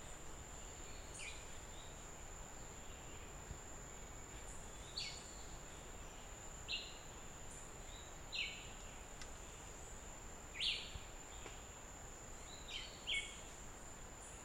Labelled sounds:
Black-whiskered Vireo (Vireo altiloquus)
- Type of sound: song